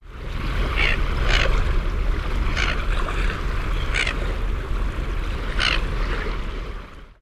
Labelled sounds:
Greater Crested Tern (Thalasseus bergii)
- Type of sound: call
- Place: Hurghada, Red Sea Governorate, Egypt
- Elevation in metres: 0
- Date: 2010-05-16 07:00